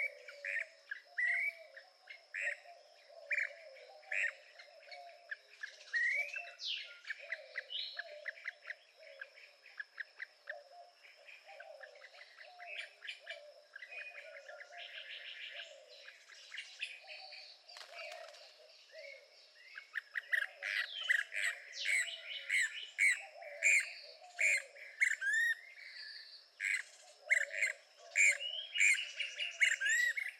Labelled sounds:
Brown-crested Flycatcher (Myiarchus tyrannulus)